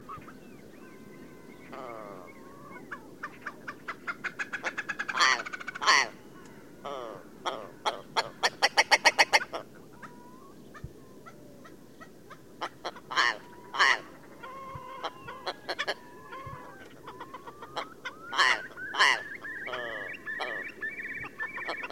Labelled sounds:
Willow Ptarmigan (Lagopus lagopus)
- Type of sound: song
- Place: Brensholmen, Norway
- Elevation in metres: 20
- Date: 2012-04-15 06:20
- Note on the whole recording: Telinga stereo H4n -6C